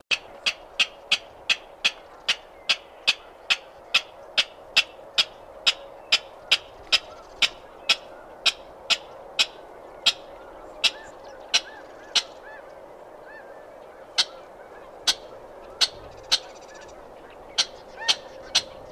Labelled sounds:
Ridgway's Rail (Rallus obsoletus)
- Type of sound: call
- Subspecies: yumanensis
- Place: Salton Sea, CA, United States
- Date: 2007-02-14 08:05
- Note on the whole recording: ID certainty 70%. (Archiv. tape 500 side A track 44 seq. A)